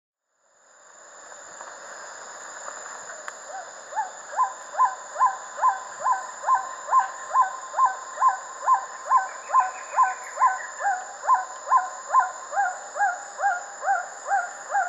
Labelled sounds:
Black-tailed Trogon (Trogon melanurus)
- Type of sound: song
- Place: Mozeskreek area, W Suriname, Suriname
- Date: 2014-03-12 10:45